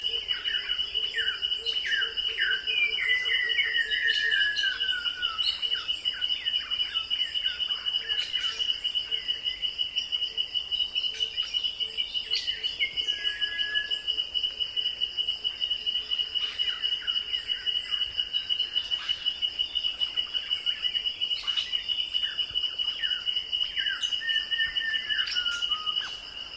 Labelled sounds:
Grey-headed Bristlebill (Bleda canicapillus)
- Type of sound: song
- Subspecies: canicapillus
- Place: Parc National d'Azagny, Ivory Coast
- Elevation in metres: 10
- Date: 2016-09-17 09:40